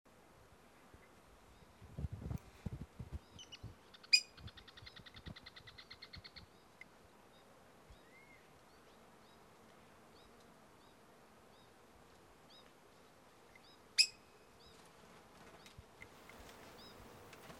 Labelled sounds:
Golden Grosbeak (Pheucticus chrysogaster)
- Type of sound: call
- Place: Bosque Cachil, Peru
- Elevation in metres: 2500
- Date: 2010-07-25 08:46
- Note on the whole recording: natural vocalizations, female in semi-humid scrub